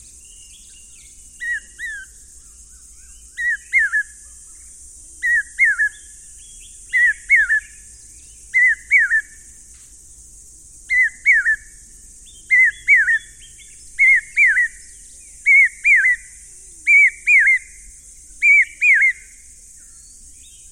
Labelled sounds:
Common Hawk-Cuckoo (Hierococcyx varius)
- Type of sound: call